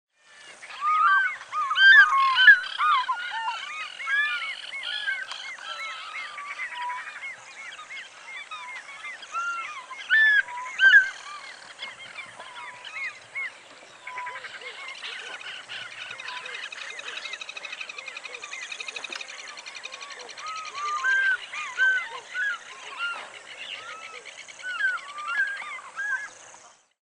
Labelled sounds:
African Fish Eagle (Haliaeetus vocifer)
- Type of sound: call
- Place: Mahango Game reserve, Namibia
- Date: 2016-11-21 7:00